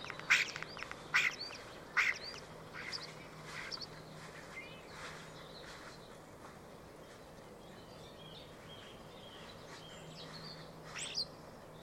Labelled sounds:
Common Starling (Sturnus vulgaris)
- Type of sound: song